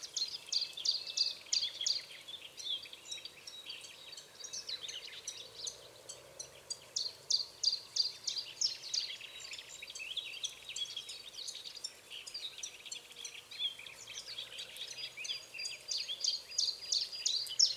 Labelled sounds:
Common Chiffchaff (Phylloscopus collybita)
- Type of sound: song